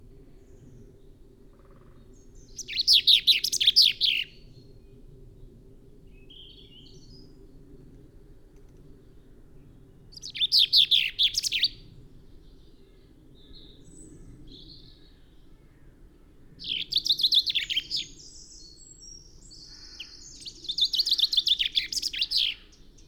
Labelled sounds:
Common Chaffinch (Fringilla coelebs)
- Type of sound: song
- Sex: male
- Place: Ryedale District (near West Lutton), North Yorkshire, England, United Kingdom
- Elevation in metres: 100
- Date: 2015-02-14 08:21
- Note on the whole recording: Chaffinch call and song ... not filtered ... parabolic